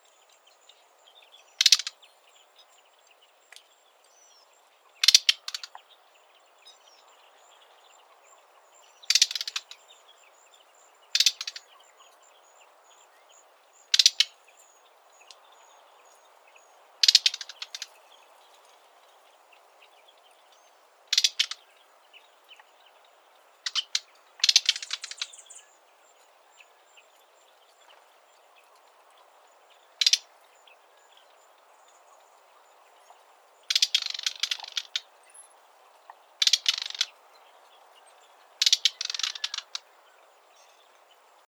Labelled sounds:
Malagasy Brush Warbler (Nesillas typica)
- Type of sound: call